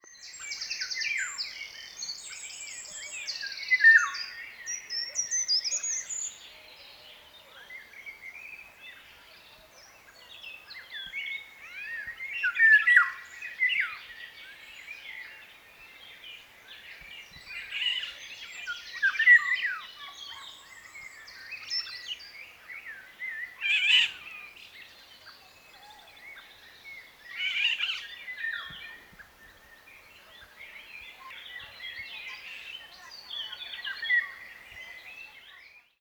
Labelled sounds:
Eurasian Golden Oriole (Oriolus oriolus)
- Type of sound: begging call, song
- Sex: female, male
- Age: adult
- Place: Baix Llobregat (near Sant Boi de Llobregat), Barcelona, Catalunya, Spain
- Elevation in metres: 70
- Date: 2020-05-17 13:00
- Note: Macho grabado creo que reclamando o cortejando a una hembra. Hacia el final de la grabación la hembra emite una especie de graznido dos veces. Grabadora Olympus Ls P4 sin micro ni parábola